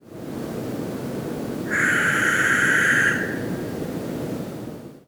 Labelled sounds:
Western Barn Owl (Tyto alba)
- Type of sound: flight call
- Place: Luz de Tavira (near Luz (Luz de Tavira)), Tavira, Faro, Portugal
- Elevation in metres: 40
- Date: 2023-04-20 04:05